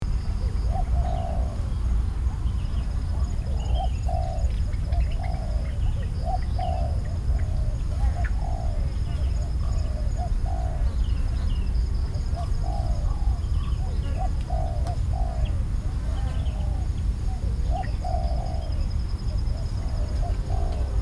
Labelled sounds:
Spotted Dove (Spilopelia chinensis)
- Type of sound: song
- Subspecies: tigrina
- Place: Serangan island (center), Bali, Indonesia
- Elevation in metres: 10
- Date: 2013-10-24 10:30
- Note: 2 birds singing in bushes of a savanna area